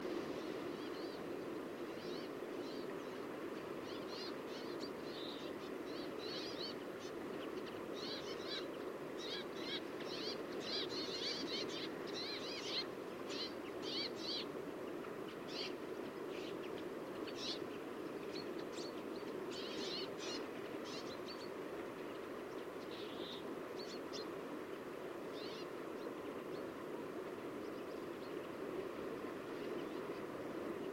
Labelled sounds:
Brambling (Fringilla montifringilla)
- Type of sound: call
- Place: Landsort, Sweden
- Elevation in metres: 50
- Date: 2012-10-22
- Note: Calls from a flock of migrating birds, around fifteen individuals